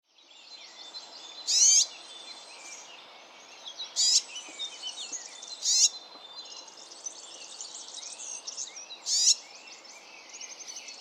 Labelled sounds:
European Serin (Serinus serinus)
- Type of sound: call, song
- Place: Beira do Umia, Pontearnelas, Galicia, Spain
- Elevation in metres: 10
- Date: 2022-04-15 11:30